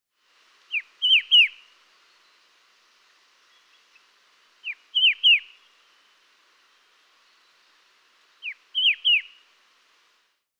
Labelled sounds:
Blyth's Shrike-babbler (Pteruthius aeralatus)
- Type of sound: song
- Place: Eagle Nest, Bompu camp area, Arrunachal Pradesh, India
- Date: 2018-04-01 10:00
- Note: Song variant after playback